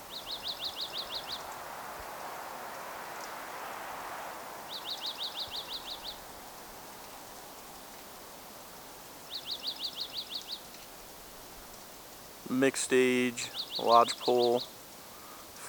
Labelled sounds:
Dark-eyed Junco (Junco hyemalis)
- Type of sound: song